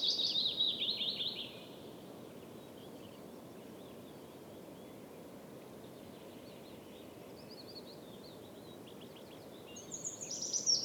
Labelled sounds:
Willow Warbler (Phylloscopus trochilus)
- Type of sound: song